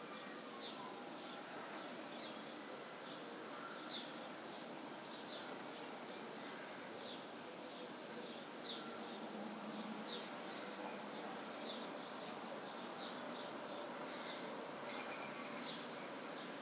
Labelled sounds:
Eurasian Whimbrel (Numenius phaeopus)